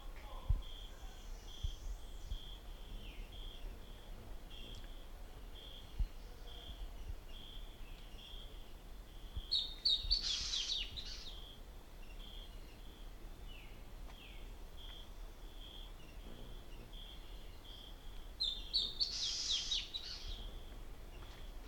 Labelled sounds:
Streak-headed Antbird (Drymophila striaticeps)
- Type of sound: song